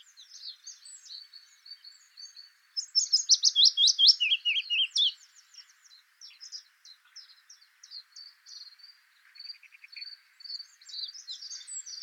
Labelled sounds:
Willow Warbler (Phylloscopus trochilus)
- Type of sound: song